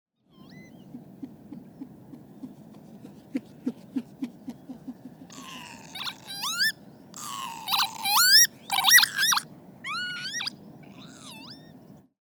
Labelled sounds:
Northern Lapwing (Vanellus vanellus)
- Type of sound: flight call, song
- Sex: male
- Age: adult
- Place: Masovian Voivodeship, Poland
- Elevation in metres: 110
- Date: 2020-04-23 16:00